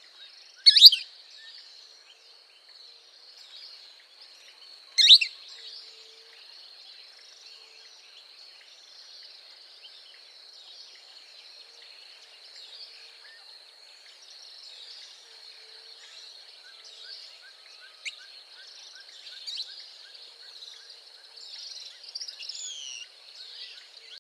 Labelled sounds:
Thick-billed Kingbird (Tyrannus crassirostris)
- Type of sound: call